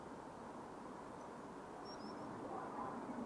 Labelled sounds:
Common Sandpiper (Actitis hypoleucos)
- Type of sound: call, flight call, nocturnal flight call
- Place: Filey, North Yorkshire, England, United Kingdom
- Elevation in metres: 40
- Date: 2021-04-20 03:52